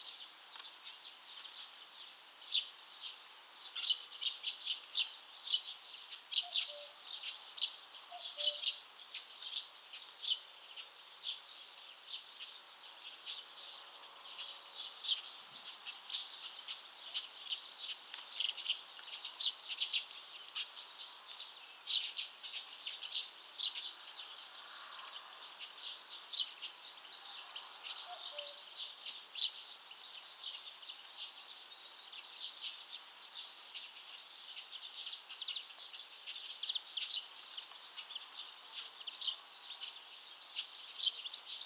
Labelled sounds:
Eurasian Tree Sparrow (Passer montanus)